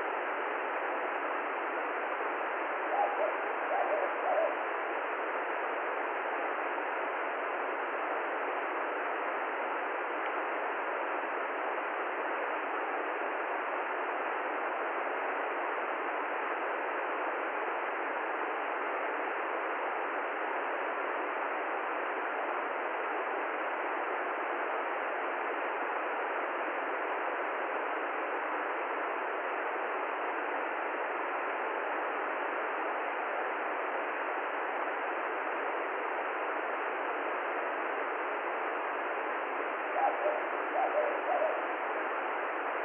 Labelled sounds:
African Wood Owl (Strix woodfordii)
- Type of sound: call